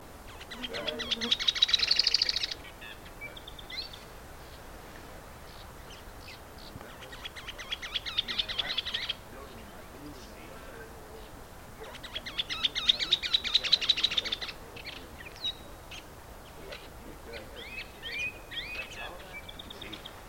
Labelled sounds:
Dusky-tailed Canastero (Pseudasthenes humicola)
- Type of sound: song
- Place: San José de Maipo (near Santiago), Cordillera, Región Metropolitana, Chile
- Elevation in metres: 1200
- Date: 2015-03-07 07:35